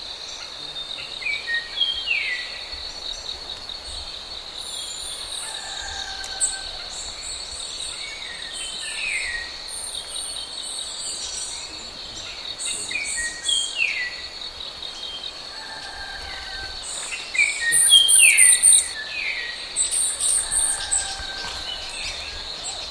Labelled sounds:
Philippine Bulbul (Hypsipetes philippinus)
- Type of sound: call